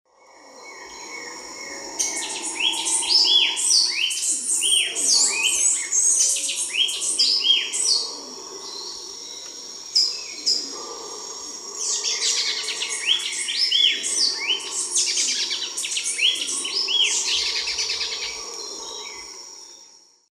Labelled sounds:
Grey-headed Tanager (Eucometis penicillata)
- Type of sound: song
- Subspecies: penicillata
- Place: Sucumbíos: 'La Selva Jungle Lodge', n bank Río Napo, Ecuador
- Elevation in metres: 220